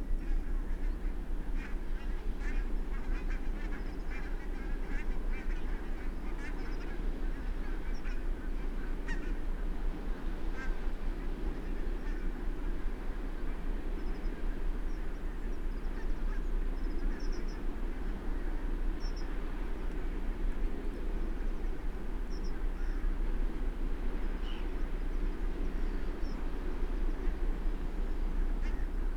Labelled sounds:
Barnacle Goose (Branta leucopsis)
- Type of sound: flight call